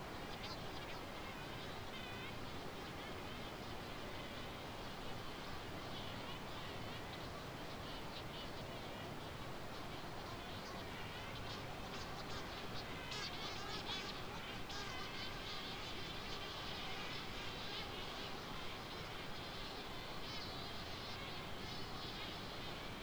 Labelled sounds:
Cory's Shearwater (Calonectris borealis)